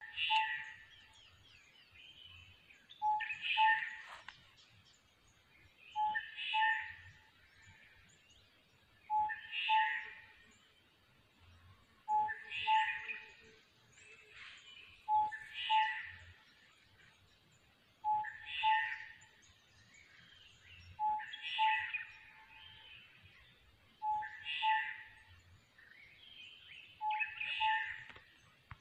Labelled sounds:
Tropical Boubou (Laniarius major)
- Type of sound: call
- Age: adult
- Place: Loitokitok forest near the outward bound school, Kenya
- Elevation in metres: 1800
- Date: 2021-05-08 13:47
- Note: heard near a wooded stream